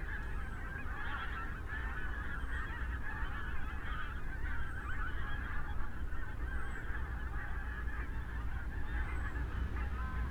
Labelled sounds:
Pink-footed Goose (Anser brachyrhynchus)